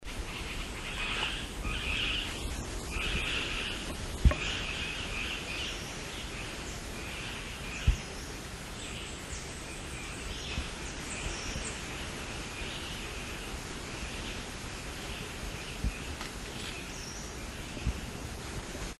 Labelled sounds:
Golden-tailed Parrotlet (Touit surdus)
- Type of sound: flight call
- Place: Serra do Bode, Estação Ecológica de Murici, Flexeiras, State of Alagoas, Brazil
- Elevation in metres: 440
- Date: 2010-09-06 08:00